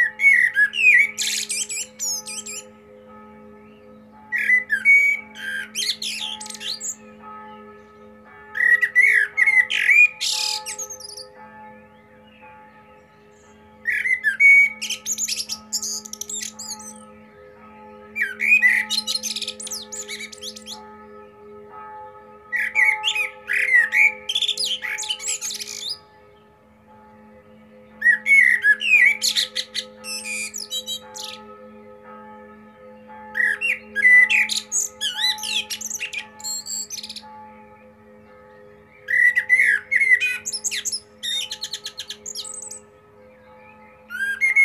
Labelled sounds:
Common Blackbird (Turdus merula)
- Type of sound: song